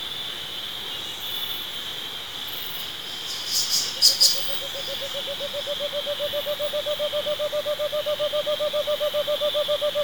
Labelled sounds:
Cinnamon Screech Owl (Megascops petersoni)
- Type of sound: song
- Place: RNA Reinita Cielo Azul, San Vicente de Chucurí, Santander, Colombia, 1800m, N
- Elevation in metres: 1500
- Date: 2019-11-17 21:45